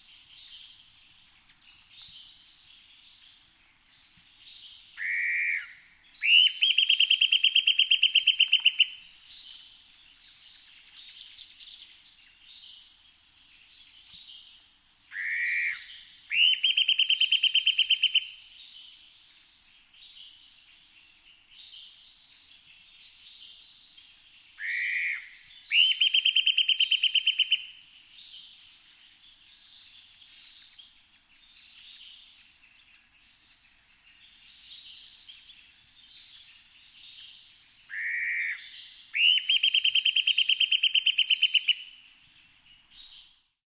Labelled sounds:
White-breasted Mesite (Mesitornis variegatus)
- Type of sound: song